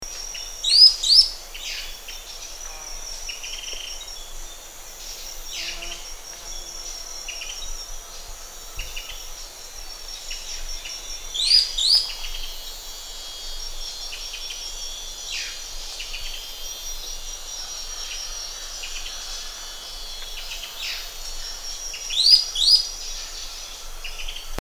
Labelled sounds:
Wedge-billed Woodcreeper (Glyphorynchus spirurus)
- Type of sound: canto
- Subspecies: inornatus
- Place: Mutum - Transecto 06 - MD, Porto Velho-RO, Rondônia, Brazil
- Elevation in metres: 100
- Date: 2015-10-30 06:10
- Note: habitat:Amazônia - Campinarana; recorder:Sony PCM-M10; microphone:Sennheiser ME-066; volume setting:7.; weather:Nublado